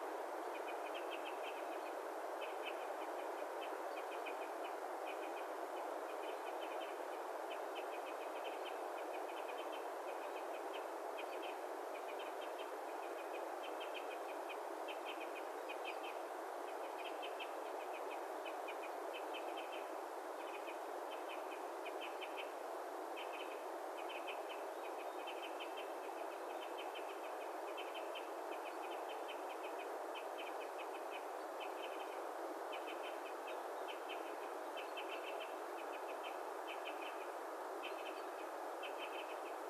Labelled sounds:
Red Crossbill (Loxia curvirostra)
- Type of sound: call